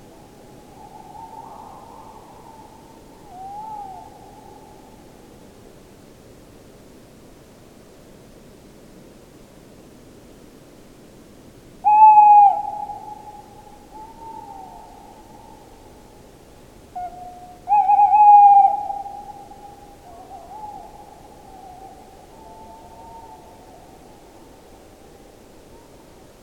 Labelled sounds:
Tawny Owl (Strix aluco)